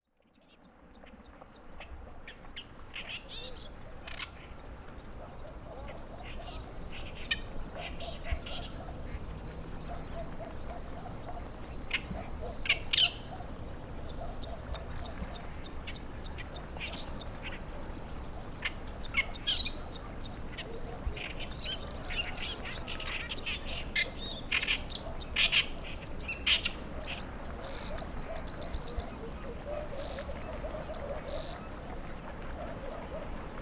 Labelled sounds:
Clamorous Reed Warbler (Acrocephalus stentoreus)
- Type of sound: call, song
- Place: Emek HaMayanot (near Kfar Ruppin), Yizrael, North District, Israel
- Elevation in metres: -290
- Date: 2023-01-20 08:30